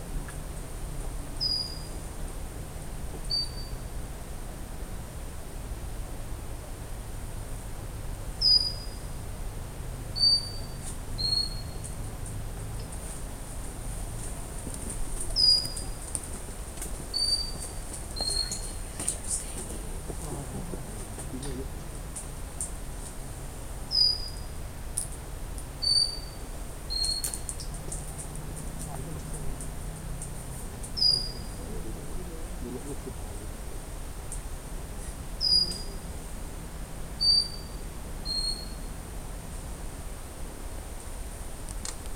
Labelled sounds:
Pygmy Cupwing (Pnoepyga pusilla)
- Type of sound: song
- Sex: male
- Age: adult
- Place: Hong Kong, Tai Po District, New Territories, China
- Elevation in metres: 190
- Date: 2023-01-01 10:40
- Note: Single bird vocalising from down in a dip. Listened to for a while, and then seen briefly as it scurried across the forest floor not far from trail